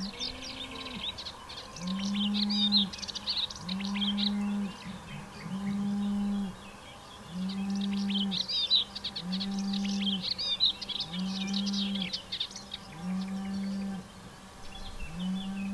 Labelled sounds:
Melodious Warbler (Hippolais polyglotta)
- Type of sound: song